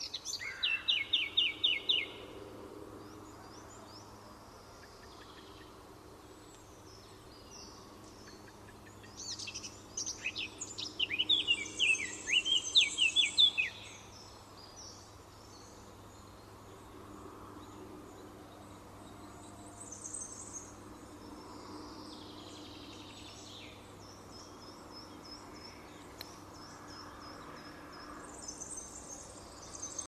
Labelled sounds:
Eurasian Blackcap (Sylvia atricapilla)
- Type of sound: song